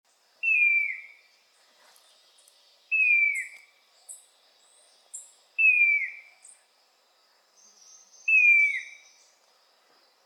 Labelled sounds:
Slaty-capped Shrike-Vireo (Vireolanius leucotis)
- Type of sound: song
- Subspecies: bolivianus
- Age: adult
- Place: Sadiri Lodge, Bolivia
- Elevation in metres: 900
- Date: 2023-11-03 06:35
- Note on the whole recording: interval shortened at 0:21, 0:36, 1:29, 2:40; best at the start; more than one bird at times